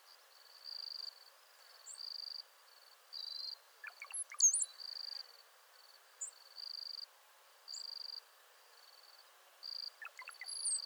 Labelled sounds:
Brown-headed Cowbird (Molothrus ater)